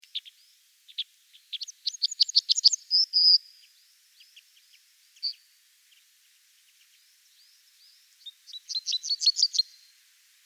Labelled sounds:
Yellowhammer (Emberiza citrinella)
- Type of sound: song
- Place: Landshut (near Obersüßbach), Lower Bavaria, Bavaria, Germany
- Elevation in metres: 460
- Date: 2014-02-09 13:30
- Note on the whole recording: plastic song